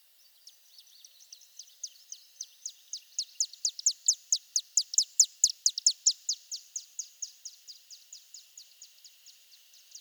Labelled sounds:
Chimney Swift (Chaetura pelagica)
- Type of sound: flight call